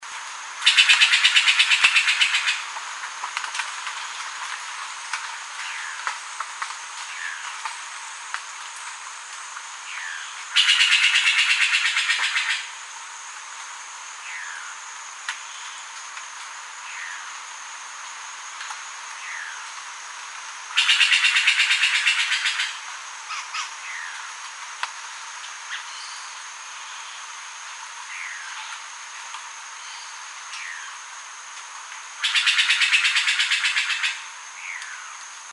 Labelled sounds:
Black-crowned Antpitta (Pittasoma michleri)
- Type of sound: call
- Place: Burbayar Lodge, Nusagandi, Panama
- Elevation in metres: 400
- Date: 2004-12-06 07:00